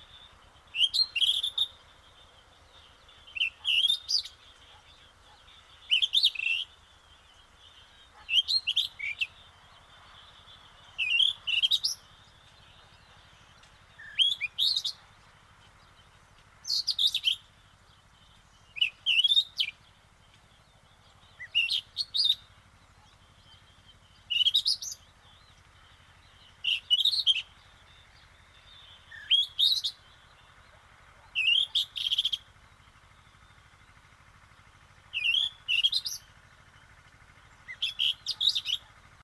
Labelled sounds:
Rufous-tailed Scrub Robin (Cercotrichas galactotes)
- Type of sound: song